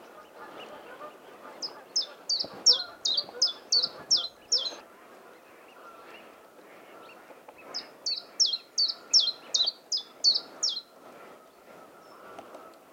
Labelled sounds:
Common Chiffchaff (Phylloscopus collybita)
- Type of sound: song
- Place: Oudewater, Oudewater, Utrecht, Netherlands
- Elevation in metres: 0
- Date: 2020-03-18 9:00